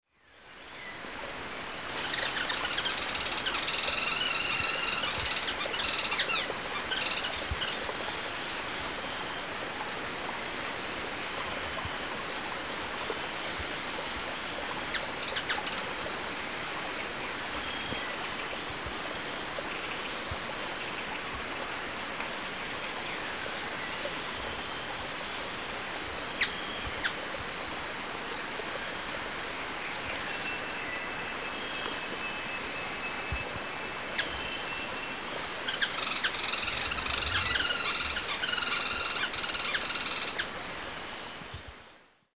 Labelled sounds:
Slaty-capped Flycatcher (Leptopogon superciliaris)
- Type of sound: alarm call
- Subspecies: superciliaris
- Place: Napo: km 11.6 Narupa-Loreto road, Ecuador
- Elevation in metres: 1350
- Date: 1997-01-22